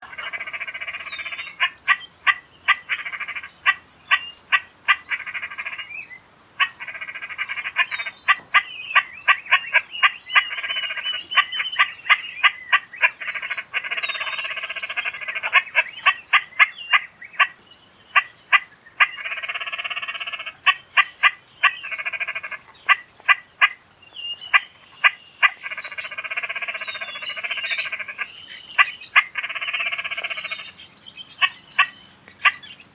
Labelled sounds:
Henna-capped Foliage-gleaner (Clibanornis rectirostris)
- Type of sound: alarm call, song
- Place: Setor Samambaia, mata seca, perto da UFG-Agronomia, Goiânia-Goiás, Brazil
- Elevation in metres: 750
- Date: 2019-02-07 7:38